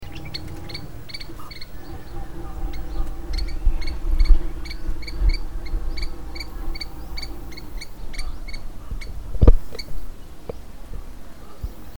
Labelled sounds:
Palani Laughingthrush (Montecincla fairbanki)
- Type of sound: call
- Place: Munnar, Kerala, India
- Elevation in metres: 1500
- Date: 2010-01-14